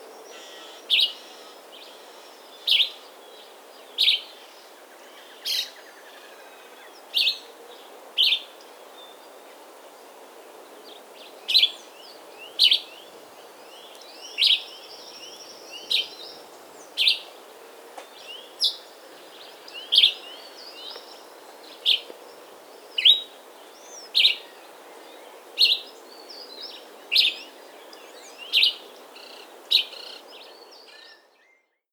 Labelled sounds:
Yellow-green Vireo (Vireo flavoviridis)
- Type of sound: song